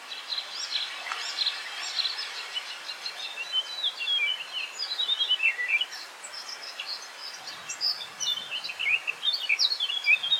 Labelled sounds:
Icterine Warbler (Hippolais icterina)
- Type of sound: aberrant, imitation, song, mimicry/imitation
- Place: Antwerpen, Antwerpen, Vlaanderen, Belgium
- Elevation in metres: 0
- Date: 2020-07-05 00:00